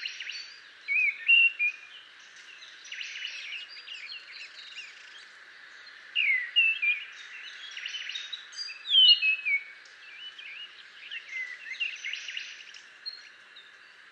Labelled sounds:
Spotted Ground Thrush (Geokichla guttata)